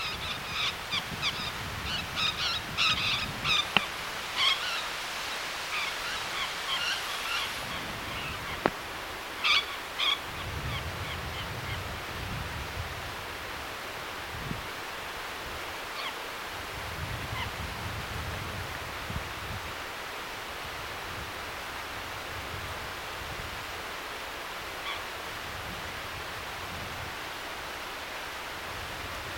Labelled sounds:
Fuertes's Parrot (Hapalopsittaca fuertesi)
- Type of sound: flight call
- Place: Finca La Judea, Vereda Pedregales Alto, Génova, Quindio, Colombia
- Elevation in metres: 3300
- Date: 2009-04-10 17:20
- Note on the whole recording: OHM059B. 1052. Grupo de 12 individuos en borde de bosque, cerca a nidos artificiales, el grupo de disgrego